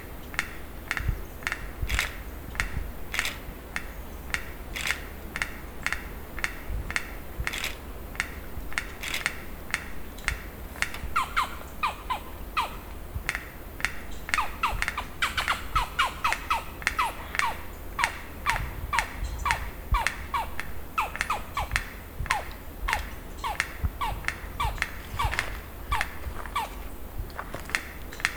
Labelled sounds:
Horned Guan (Oreophasis derbianus)
- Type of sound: alarm call